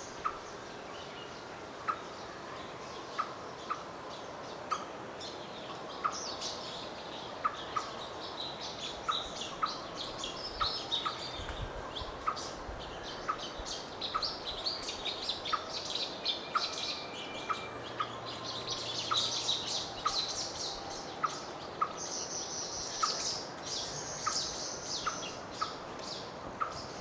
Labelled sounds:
Pale Thrush (Turdus pallidus)
- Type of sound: call